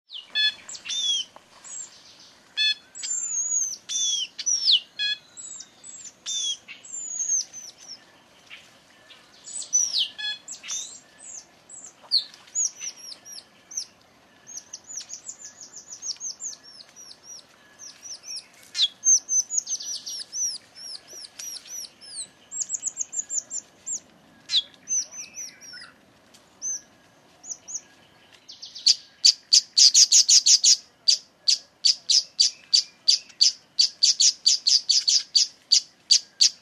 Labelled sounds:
Southern Brown-throated Weaver (Ploceus xanthopterus)
- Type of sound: call, song
- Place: St Lucia area, Kwazulu-Natal, South Africa
- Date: 2014-11-02 08:00